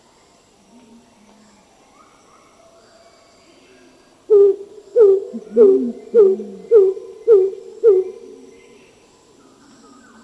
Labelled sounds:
Ivory-billed Coucal (Centropus menbeki)
- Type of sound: song